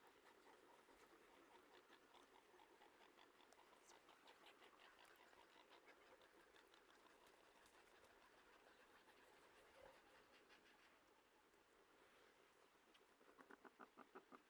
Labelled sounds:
Antarctic Petrel (Thalassoica antarctica)